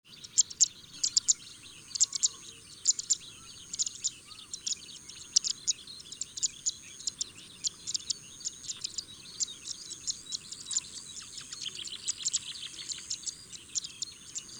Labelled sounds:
Paddyfield Pipit (Anthus rufulus)
- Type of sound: song
- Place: Prolay, Kouk Thlok Kraom, Cambodia
- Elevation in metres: 20
- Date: 2012-12-25 07:12